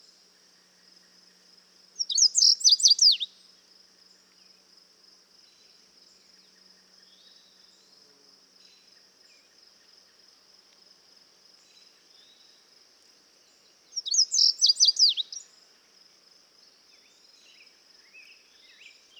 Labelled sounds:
Indigo Bunting (Passerina cyanea)
- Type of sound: song
- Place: Young Prairie State Natural Area, Wisconsin, United States
- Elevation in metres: 270
- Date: 2012-05-19 09:00